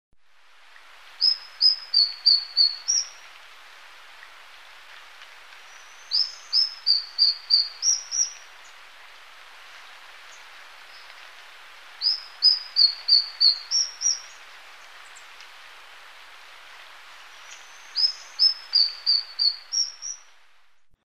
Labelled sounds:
Esmeraldas Antbird (Sipia nigricauda)
- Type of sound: song
- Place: Santo Domingo: Chiriboga road at 1525 m, Ecuador
- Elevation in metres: 1525